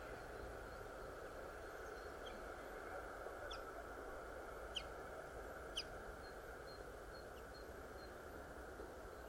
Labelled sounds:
Common Chaffinch (Fringilla coelebs)
- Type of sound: flight call
- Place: Hyères, Var, Provence-Alpes-Côte d'Azur, France
- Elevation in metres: 0
- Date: 2017-11-02 10:00